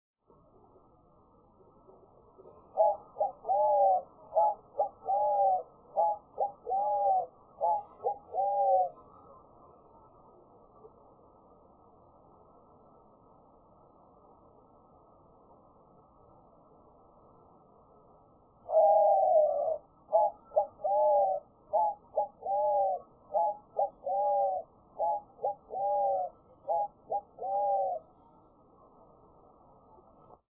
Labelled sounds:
Spot-winged Pigeon (Patagioenas maculosa)
- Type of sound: song
- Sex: female, male
- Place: Valle Escondido, La Carolina, San Luis. Coordinates -32.48, -66.06, Argentina
- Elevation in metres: 1600
- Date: 2006-01-02 12:00
- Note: Songs or calls of one perched pigeon of unknown sex